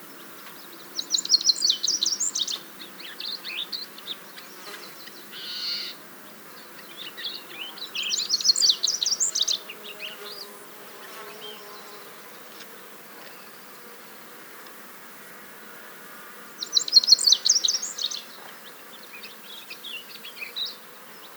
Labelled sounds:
Lazuli Bunting (Passerina amoena)
- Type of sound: song